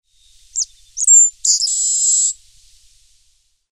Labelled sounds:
White-browed Blackbird (Leistes superciliaris)
- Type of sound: song
- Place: Establecimiento Susarelli, Santa Fe, Argentina
- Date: 2007-01-08